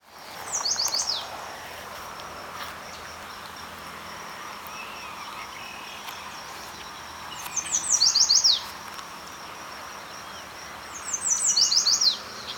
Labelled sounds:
American Yellow Warbler (Setophaga aestiva)
- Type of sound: call, song
- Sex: male
- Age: adult
- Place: Pella Crossing, Boulder Cty, Colorado, United States
- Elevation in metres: 1500
- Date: 2021-05-21 13:00
- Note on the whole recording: Birds # 1 and # 2 singing from Cottonwood Trees right next to one another